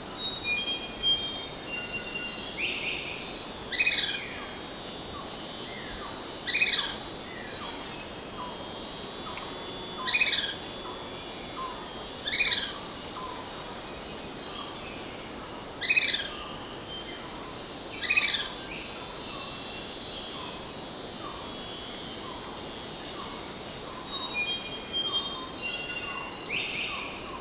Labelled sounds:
Stub-tailed Spadebill (Platyrinchus cancrominus)